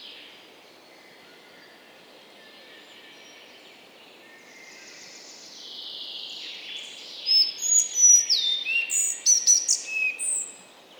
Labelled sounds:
Collared Flycatcher (Ficedula albicollis)
- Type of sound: song